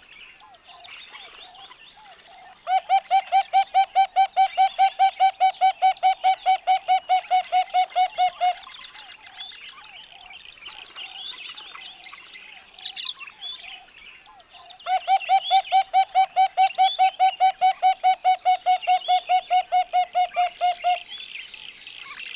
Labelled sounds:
Red-fronted Barbet (Tricholaema diademata)
- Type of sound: song